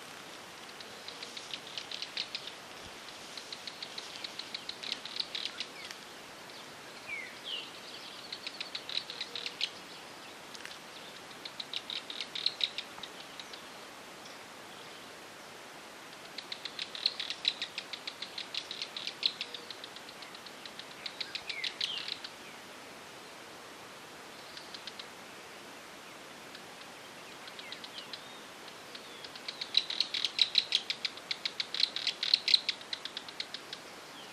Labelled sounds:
Tawny-crowned Pygmy Tyrant (Euscarthmus meloryphus)